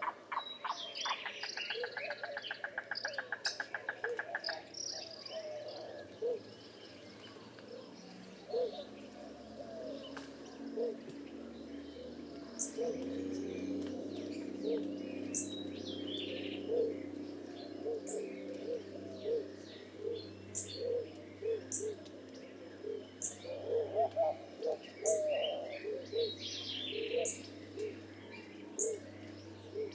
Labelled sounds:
Russet-crowned Motmot (Momotus mexicanus)